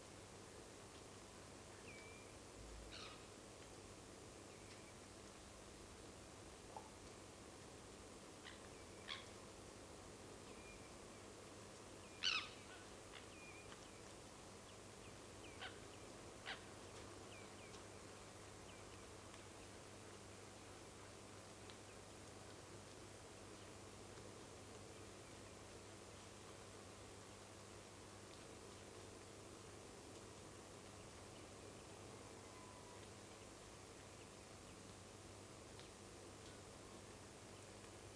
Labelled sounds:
Sandwich Tern (Thalasseus sandvicensis)